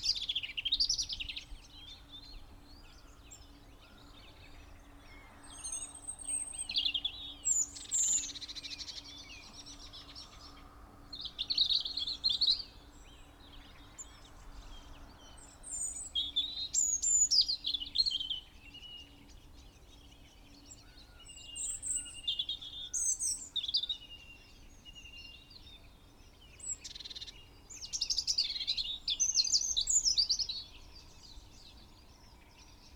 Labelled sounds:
European Robin (Erithacus rubecula)
- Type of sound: song